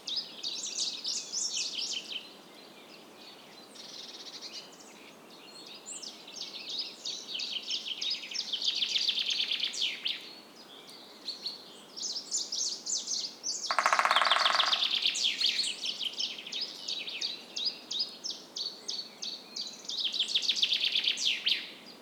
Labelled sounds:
Great Spotted Woodpecker (Dendrocopos major)
- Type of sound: drumming